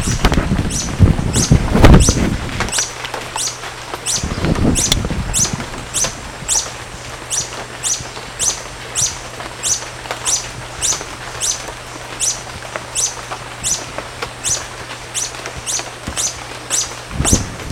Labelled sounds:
Long-billed Hermit (Phaethornis longirostris)